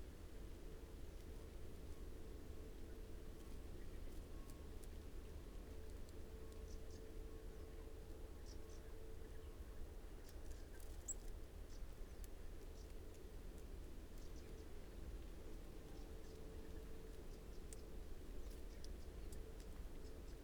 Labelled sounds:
Eurasian Blue Tit (Cyanistes caeruleus)
- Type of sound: call